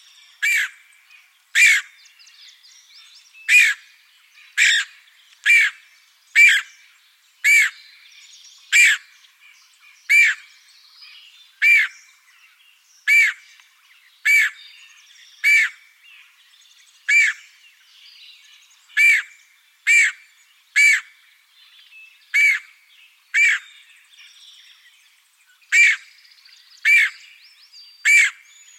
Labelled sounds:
Red-headed Woodpecker (Melanerpes erythrocephalus)
- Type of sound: call
- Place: Richfield (near Coloma), Adams County, Wisconsin, United States
- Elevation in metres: 320
- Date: 2016-07-03 08:30